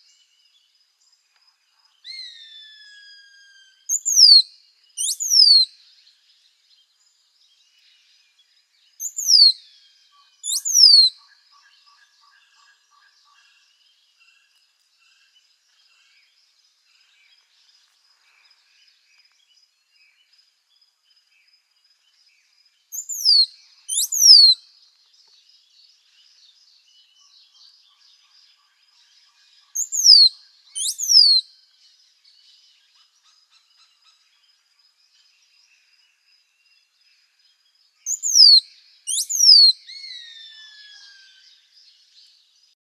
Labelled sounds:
Grey Hawk (Buteo plagiatus)
- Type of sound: call